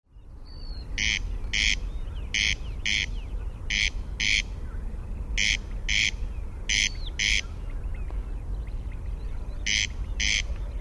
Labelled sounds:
Corn Crake (Crex crex)
- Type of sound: song
- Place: Borgfelder Wümmewiesen, Bremen, Germany
- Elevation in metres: 0
- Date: 2017-06-05 22:00
- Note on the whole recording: Bird singing in wet meadow. It was moving up and down a track on which the microphone stood mounted on a tripod.. Calm evening with almost no wind. The little wind there was unfortunately gently blew in a bit of noise from a party somewhere further off. Recording Equipment: 2 x Sennheiser MKH 20 in Crown SASS Housing, Sounddevices 702